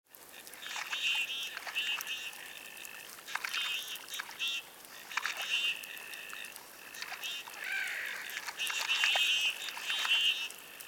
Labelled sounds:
Common Goldeneye (Bucephala clangula)
- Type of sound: song
- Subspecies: clangula
- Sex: female, male
- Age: adult
- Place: Gmina Serock (near Serock), Powiat legionowski, Mazowieckie, Poland
- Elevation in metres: 110
- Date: 2021-01-29 16:00
- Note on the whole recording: Flock of birds